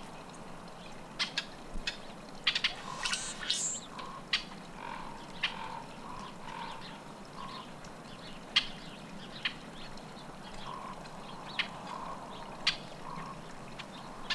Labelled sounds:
Brewer's Blackbird (Euphagus cyanocephalus)